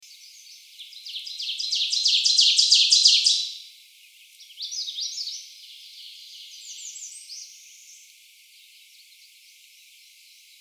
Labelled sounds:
Ovenbird (Seiurus aurocapilla)
- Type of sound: song
- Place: Gunflint Trail, Cook Co., Minnesota, United States
- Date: 2007-06-12 09:50